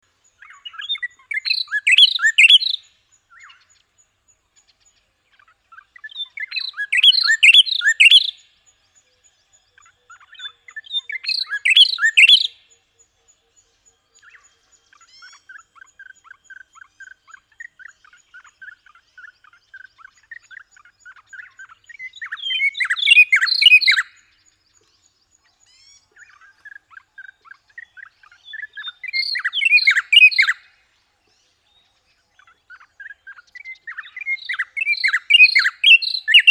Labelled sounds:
White-browed Robin-Chat (Cossypha heuglini)
- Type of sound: song
- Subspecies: heuglini
- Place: Airport Road, Gambela, Ethiopia
- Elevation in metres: 500
- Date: 2014-12-16 08:20
- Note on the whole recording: song from the same pair as in XC268779, in response to playback, with the birds now perched in the open atop the same tangle as before